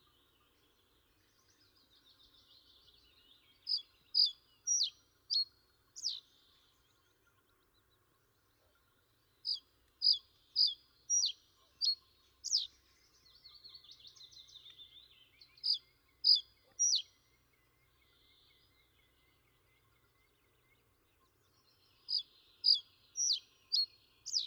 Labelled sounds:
Common Reed Bunting (Emberiza schoeniclus)
- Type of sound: song